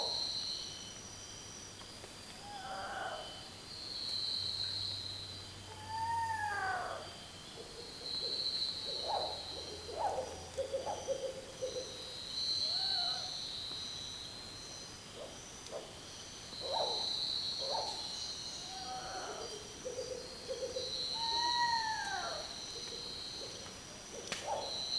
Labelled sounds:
Mottled Owl (Strix virgata)